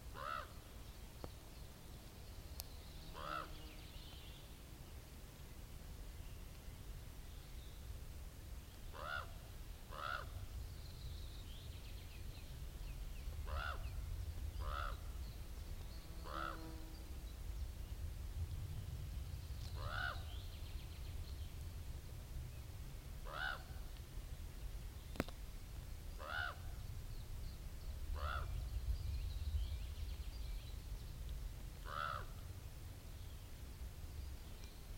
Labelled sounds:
Northern Raven (Corvus corax)